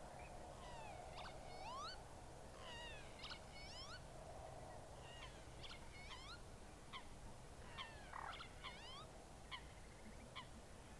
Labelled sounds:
Northern Lapwing (Vanellus vanellus)